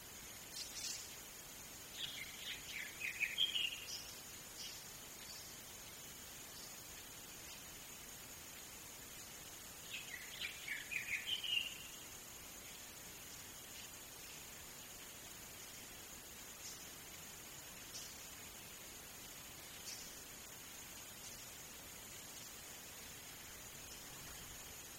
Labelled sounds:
Spotted Fantail (Rhipidura perlata)
- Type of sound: song
- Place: Endau, Mersing, Johor, Malaysia
- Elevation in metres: 30
- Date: 2015-03-12 10:30